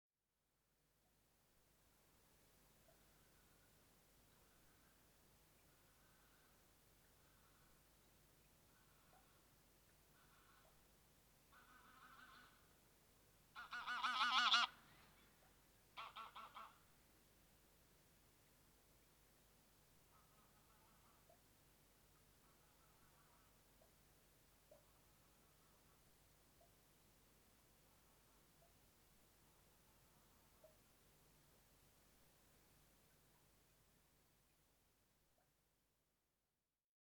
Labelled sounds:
Greylag Goose (Anser anser)
- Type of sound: nocturnal flight call
- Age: adult
- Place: Rùm, Highland Council, Scotland, United Kingdom
- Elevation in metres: 10
- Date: 2022-04-16 03:38